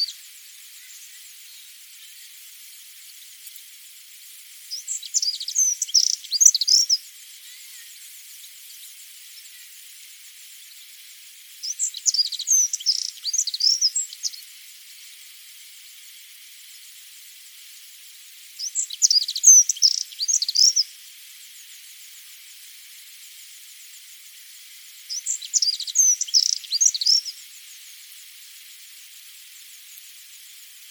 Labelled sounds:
Dunnock (Prunella modularis)
- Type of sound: song